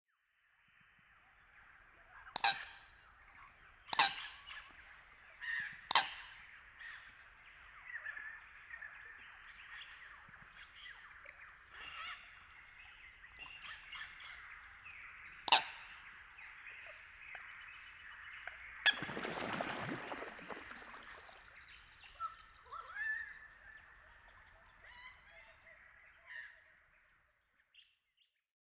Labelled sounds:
Eurasian Coot (Fulica atra)
- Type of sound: call
- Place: Dunn's Swamp, Wollemi National Park, New South Wales, Australia
- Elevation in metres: 650
- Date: 2020-06-30 07:00